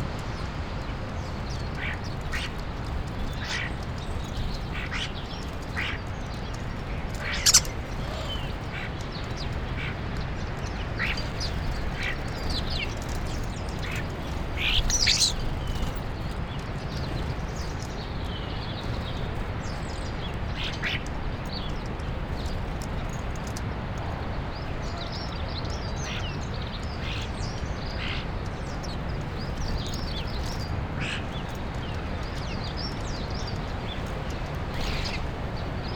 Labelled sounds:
Common Starling (Sturnus vulgaris)
- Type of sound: call